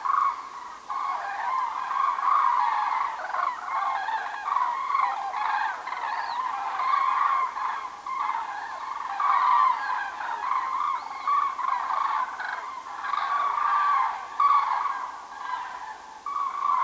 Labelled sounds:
Common Crane (Grus grus)